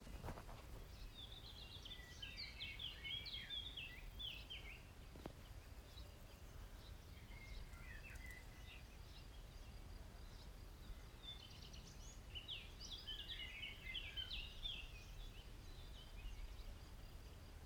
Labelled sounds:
Eurasian Blackcap (Sylvia atricapilla)
- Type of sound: imitation, song
- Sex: male
- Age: adult
- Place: Arrondissement de Saint-Julien-en-Genevois (near Copponex), Haute-Savoie, Auvergne-Rhône-Alpes, France
- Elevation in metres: 500
- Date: 2022-06-18 11:00
- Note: Imitation of Phoenicurus phoenicurus